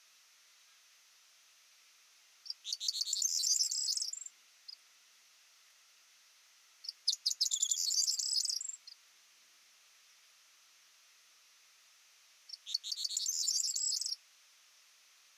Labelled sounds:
Corn Bunting (Emberiza calandra)
- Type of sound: song